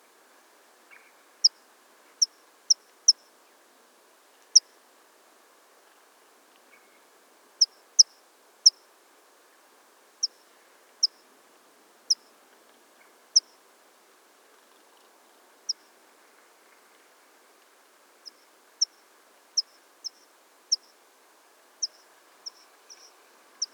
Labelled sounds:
Water Pipit (Anthus spinoletta)
- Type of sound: alarm call
- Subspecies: blakistoni
- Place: Road to Yi Hao Bing Chuan (No. 1 Glacier), Xinjiang, China
- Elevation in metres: 3500
- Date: 2018-05-22 00:00
- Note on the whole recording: Normalised, 12dB HP filter at 1kHz. Not sure if mapped location is correct